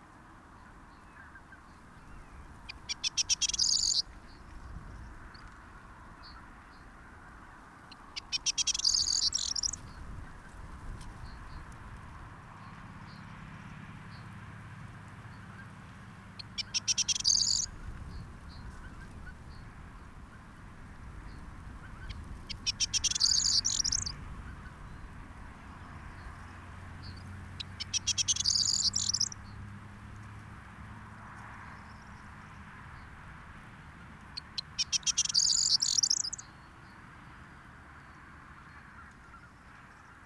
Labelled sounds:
Corn Bunting (Emberiza calandra)